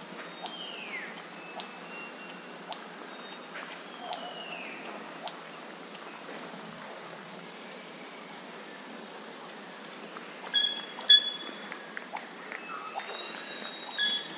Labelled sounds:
Chestnut Wattle-eye (Platysteira castanea)
- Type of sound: call, song
- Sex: female, male
- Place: Budongo Forest, Uganda
- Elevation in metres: 1100
- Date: 2015-03-13 09:57
- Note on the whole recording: One male and one female observed calling from dense shrub at forest edge. Habitat: secondary evergreen forest